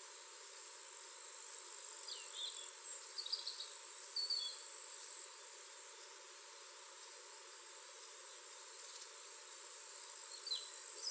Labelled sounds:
European Robin (Erithacus rubecula)
- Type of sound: song